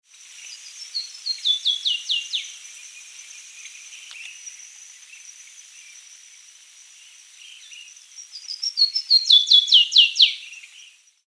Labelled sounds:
Flavescent Warbler (Myiothlypis flaveola)
- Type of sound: song
- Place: Surubi-i, Paraguay
- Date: 2000-03-12